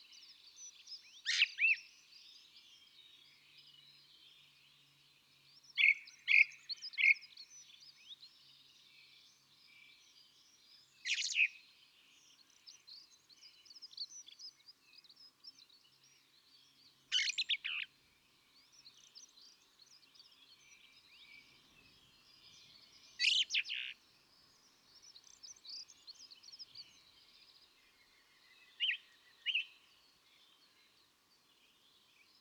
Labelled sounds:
Ring Ouzel (Turdus torquatus)
- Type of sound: song